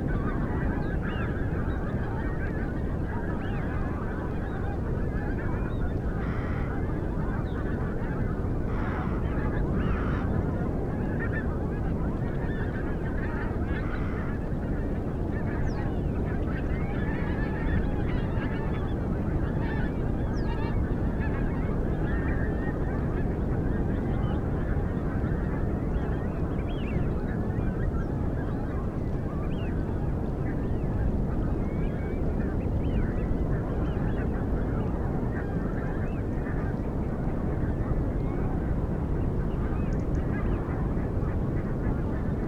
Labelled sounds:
Pink-footed Goose (Anser brachyrhynchus)